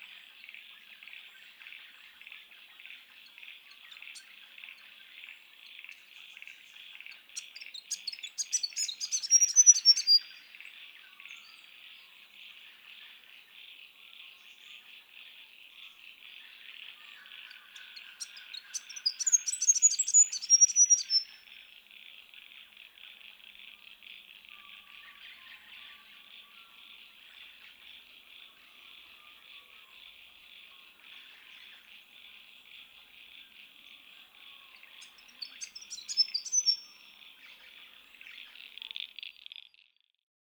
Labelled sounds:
Grey Fantail (Rhipidura albiscapa)
- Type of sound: song